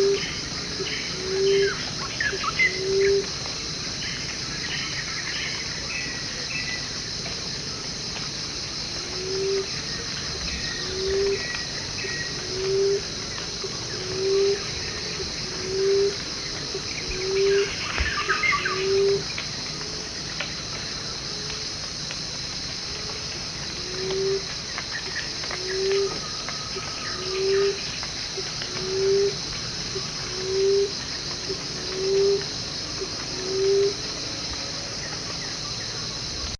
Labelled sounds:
Common Emerald Dove (Chalcophaps indica)
- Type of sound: song